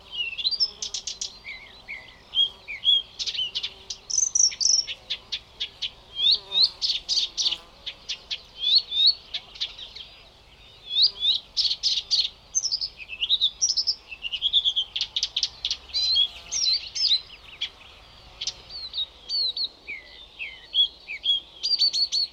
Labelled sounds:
Blyth's Reed Warbler (Acrocephalus dumetorum)
- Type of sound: song